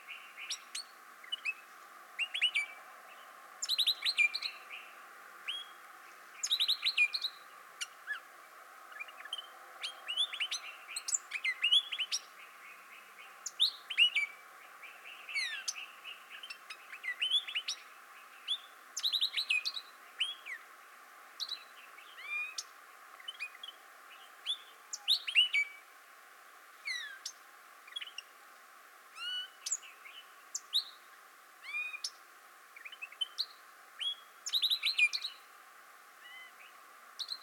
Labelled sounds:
Arabian Golden-winged Grosbeak (Rhynchostruthus percivali)
- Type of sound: song